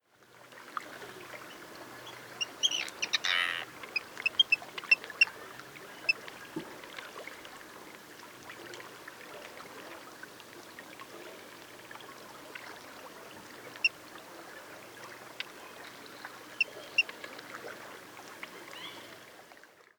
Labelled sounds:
Arctic Tern (Sterna paradisaea)
- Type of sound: alarm call, call, flight call
- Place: Holm, Øksnes, Nordland, Norway
- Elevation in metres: 0
- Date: 2021-06-12 16:25